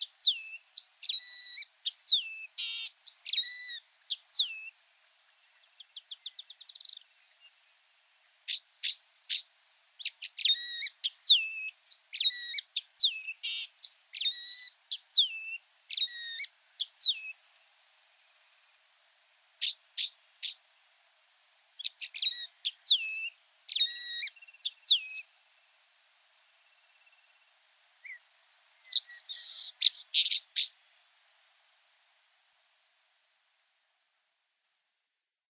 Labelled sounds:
White-browed Blackbird (Leistes superciliaris)
- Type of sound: song